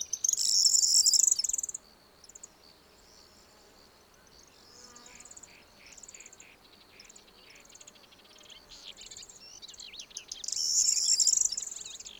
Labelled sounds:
Corn Bunting (Emberiza calandra)
- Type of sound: song